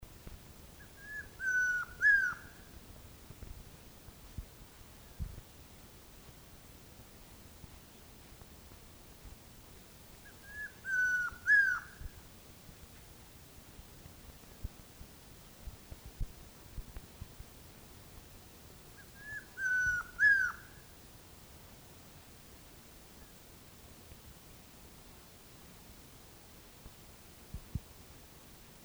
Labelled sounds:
Chestnut-crowned Antpitta (Grallaria ruficapilla)
- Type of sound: song
- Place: 9km ENE Mindo, Pichincha, Ecuador
- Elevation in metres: 2200
- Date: 1997-07-19 15:45
- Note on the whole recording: Probably response to playback. Unseen, on or near ground in thick Chusquea